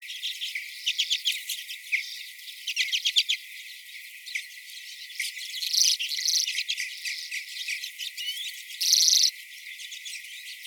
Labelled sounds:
Arctic Redpoll (Acanthis hornemanni)
- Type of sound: call, flight call, song
- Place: Cheboksary, gorod Cheboksary, Chuvash Republic, Russian Federation
- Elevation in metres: 150
- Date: 2014-04-01 09:00